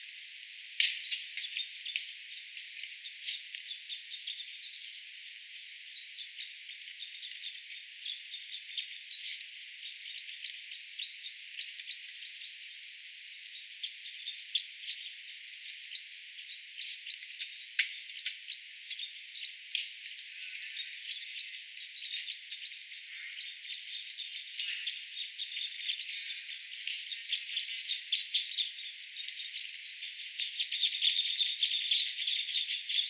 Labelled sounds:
Red Crossbill (Loxia curvirostra)
- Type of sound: song